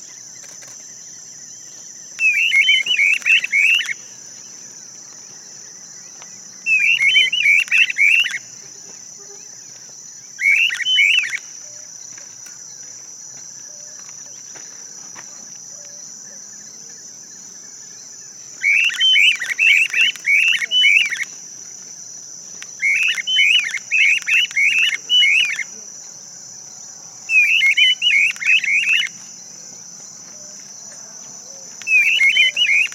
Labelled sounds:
Streamer-tailed Tyrant (Gubernetes yetapa)